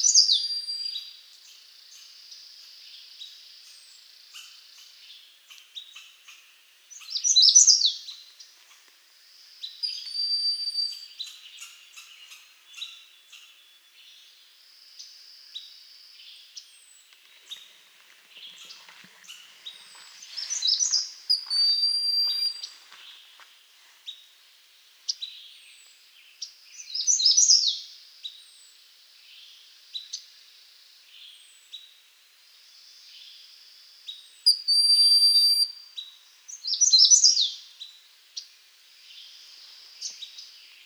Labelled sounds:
Broad-winged Hawk (Buteo platypterus)
- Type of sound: call